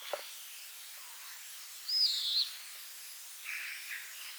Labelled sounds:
Pallid Swift (Apus pallidus)
- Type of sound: flight call
- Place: Hyères, Var, Provence-Alpes-Côte d'Azur, France
- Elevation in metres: 60
- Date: 2017-06-21 07:00